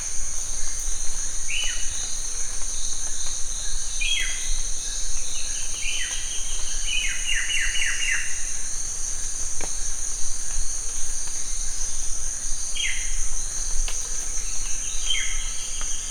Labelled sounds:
Scarlet-rumped Cacique (Cacicus microrhynchus)
- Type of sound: song
- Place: Pipeline Road, Soberania National Park, Panama
- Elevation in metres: 70
- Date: 2018-07-03 06:35
- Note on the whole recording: Best series of songs herein start at 1:30